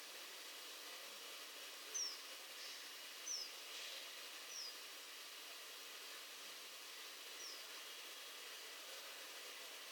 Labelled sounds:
Common Kingfisher (Alcedo atthis)
- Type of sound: nocturnal flight call
- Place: Plaça Vila VNG - Catalunya, Spain
- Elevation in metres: 20
- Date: 2021-09-07 00:08
- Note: NocMig in the Catalan coast